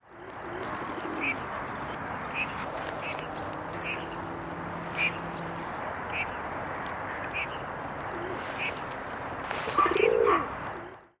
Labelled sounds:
Red-crested Pochard (Netta rufina)
- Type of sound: call
- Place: Biel/Bienne, Biel, Bern, Switzerland
- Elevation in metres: 440
- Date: 2014-12-24 10:00